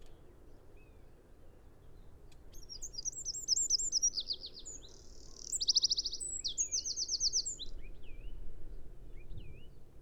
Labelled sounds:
Eurasian Wren (Troglodytes troglodytes)
- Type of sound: song
- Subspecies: troglodytes
- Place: Ryedale District (near Helperthorpe), North Yorkshire, England, United Kingdom
- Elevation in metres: 80
- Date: 2023-04-24 06:16